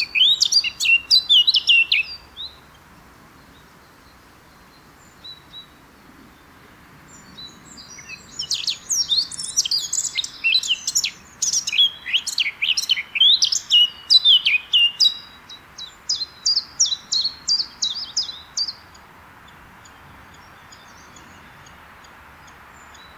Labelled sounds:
Eurasian Blackcap (Sylvia atricapilla)
- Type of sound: song